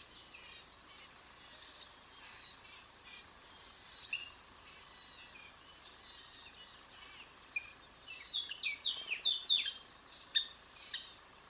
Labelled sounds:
Water Rail (Rallus aquaticus)
- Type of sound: alarm call